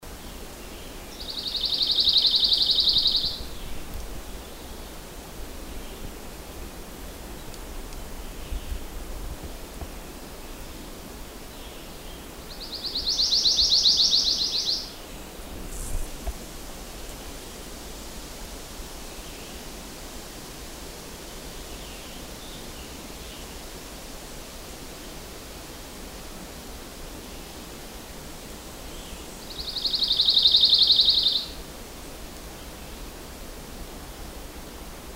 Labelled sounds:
Pine Warbler (Setophaga pinus)
- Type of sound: song
- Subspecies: pinus
- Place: Big South Fork of Cumberland River overlook, Tennessee, United States
- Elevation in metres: 400
- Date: 2011-06-08
- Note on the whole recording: Two birds moving about pines